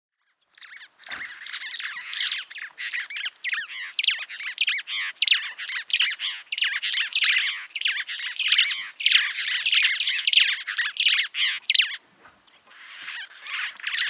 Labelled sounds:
White-browed Sparrow-Weaver (Plocepasser mahali)
- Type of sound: call
- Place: Awash National Park, Ethiopia
- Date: 2015-12-05 17:00